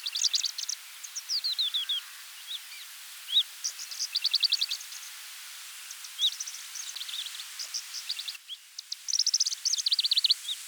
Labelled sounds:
Horsfield's Bush Lark (Mirafra javanica)